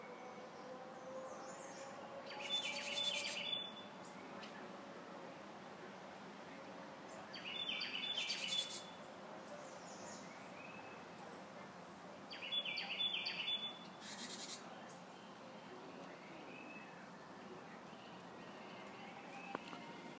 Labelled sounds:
Carolina Wren (Thryothorus ludovicianus)
- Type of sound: song
- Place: Wildwood Circle, Fletcher, Henderson County, North Carolina, United States
- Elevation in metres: 650
- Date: 2016-05-16 14:08
- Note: *Modifications to recording: only a conversion from an m4a file to an mp3 file. *Habitat: Suburban neighborhood, small, lightly wooded backyard, vegetation consisting of oak, maple, and hemlock trees and also english ivy, rhododendrons, and holly shrubs. *Behavior and Plumage - Bird was not seen *Weather conditions: Overcast, with temperature around 60 Please note: *I am uneducated about the majority of bird sounds, but I am pretty sure that the three background birds I listed were a Tufted Titmouse, a House Wren, and an American Robin. *I believe this is a song, not a call, but of course I could be wrong. *I have tried to estimate characteristics of this sound, such as pitch, loudness, etc. to the best of my understanding